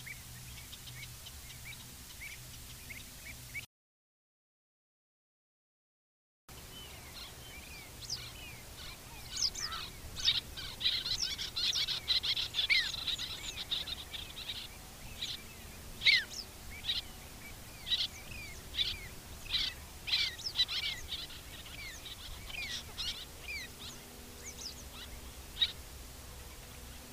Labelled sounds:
Little Tern (Sternula albifrons)